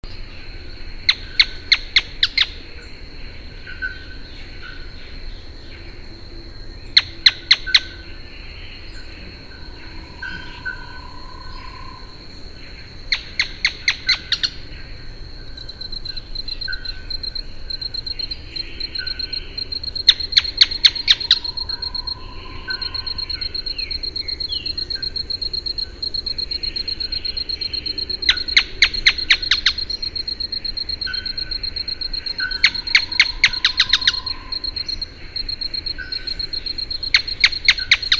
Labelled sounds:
Canebrake Groundcreeper (Clibanornis dendrocolaptoides)
- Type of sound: song
- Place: Estrada da Graciosa, Paraná state, Brazil
- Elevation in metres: 850
- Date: 2002-11-18 07:49
- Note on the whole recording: Montane forest - in dense thin-stemmed bamboo